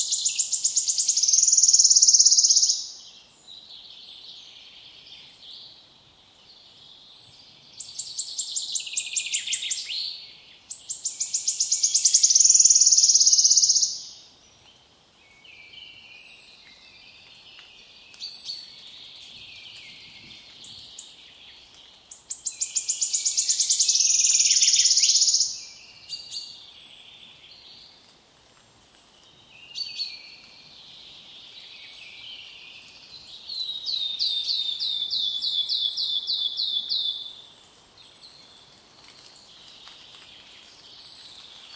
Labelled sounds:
Wood Warbler (Phylloscopus sibilatrix)
- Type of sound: song